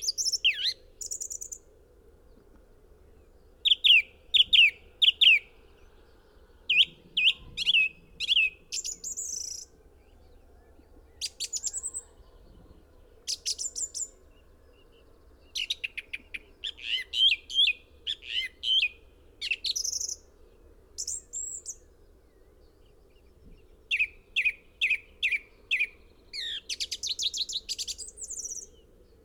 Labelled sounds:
Song Thrush (Turdus philomelos)
- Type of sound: song